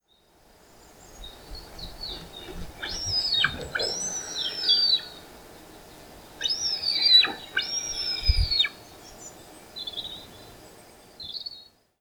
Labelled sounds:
Bearded Vulture (Gypaetus barbatus)
- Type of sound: alarm call, call
- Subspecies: barbatus
- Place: Valle de Escuain, Huesca, Aragón, Spain
- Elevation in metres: 1400
- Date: 2021-05-26 11:30
- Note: Higher pitch version. Noise-reduction -10db Normalized -6db